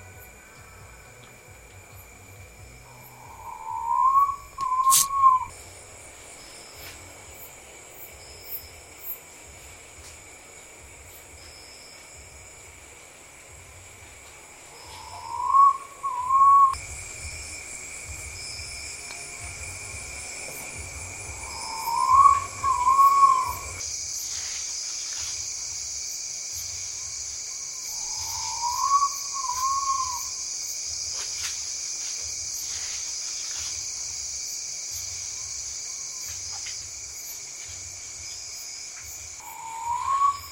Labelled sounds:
North Moluccan Pitta (Erythropitta rufiventris)
- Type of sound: song